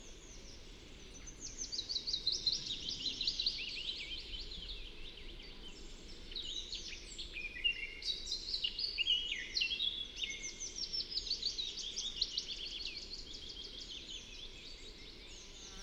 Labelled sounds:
Eurasian Blackcap (Sylvia atricapilla)
- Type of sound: song
- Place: Ale Municipality, Västra Götalands län, Sweden
- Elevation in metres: 80
- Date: 2019-06-06 07:00
- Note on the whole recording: Telinga Pro5W with Stereo DAT mic, no filter, running water in the background